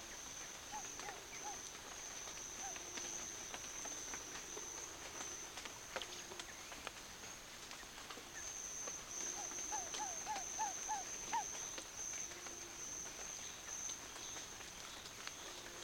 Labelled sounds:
Salvin's Curassow (Mitu salvini)
- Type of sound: call